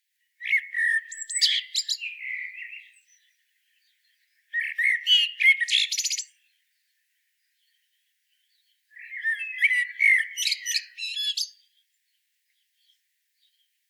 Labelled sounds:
Common Blackbird (Turdus merula)
- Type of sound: song